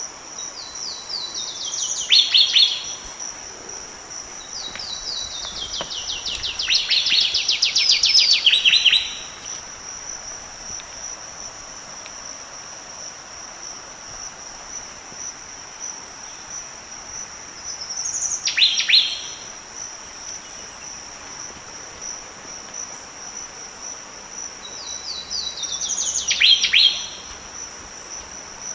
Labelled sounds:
Bay Wren (Cantorchilus nigricapillus)
- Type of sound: song